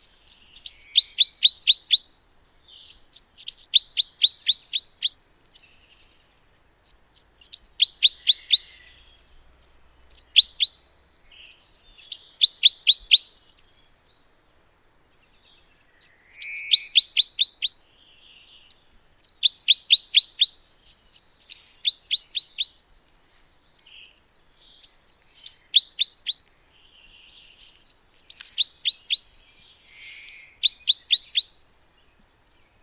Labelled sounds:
Red Crossbill (Loxia curvirostra)
- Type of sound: song